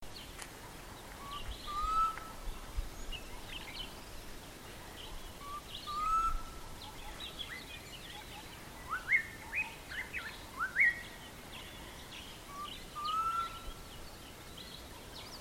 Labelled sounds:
Black Cuckoo (Cuculus clamosus)
- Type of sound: song
- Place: Ndlambe Local Municipality (near Bathurst), Western District, Eastern Cape, South Africa
- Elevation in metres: 220
- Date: 2020-11-30 06:30